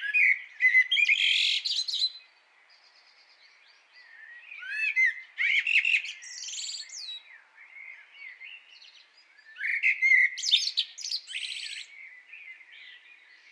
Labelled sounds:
Common Blackbird (Turdus merula)
- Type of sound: song